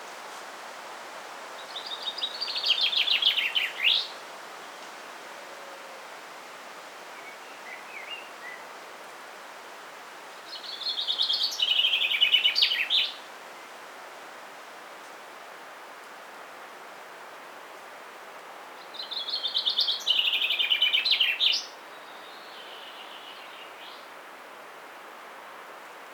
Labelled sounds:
Common Chaffinch (Fringilla coelebs)
- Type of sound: song